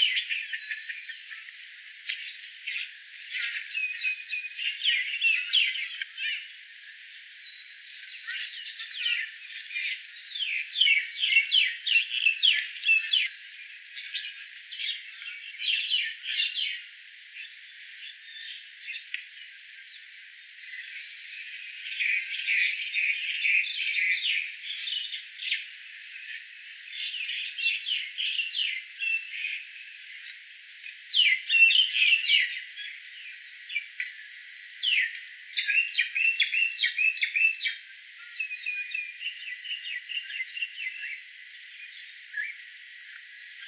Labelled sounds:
Great Myna (Acridotheres grandis)
- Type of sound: call, song
- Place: Tambon Nai Mueang, Amphoe Mueang Nong Khai, Chang Wat Nong Khai, Thailand
- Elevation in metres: 160
- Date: 2017-01-26 17:30